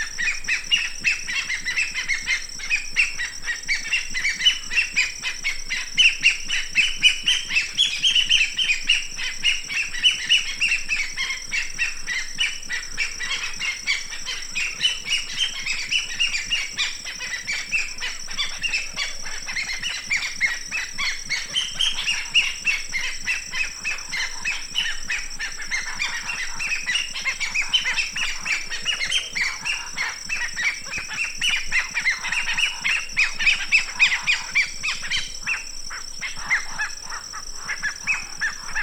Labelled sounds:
Woodford's Rail (Hypotaenidia woodfordi)
- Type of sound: song